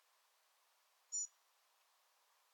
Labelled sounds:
Spotted Flycatcher (Muscicapa striata)
- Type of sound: flight call, nocturnal flight call
- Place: Arrondissement de Caen (near Feuguerolles-Bully), Calvados, Normandie, France
- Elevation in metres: 60
- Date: 2022-05-18 04:21